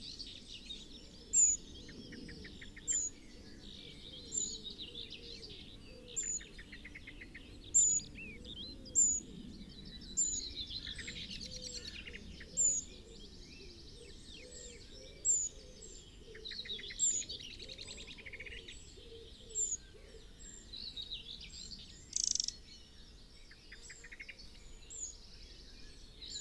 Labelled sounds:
Eurasian Wren (Troglodytes troglodytes)
- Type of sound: call
- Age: juvenile
- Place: Ryedale District (near West Lutton), North Yorkshire, England, United Kingdom
- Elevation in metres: 100
- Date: 2015-06-26 06:44
- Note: Wren fledgling calls ... not filtered ... parabolic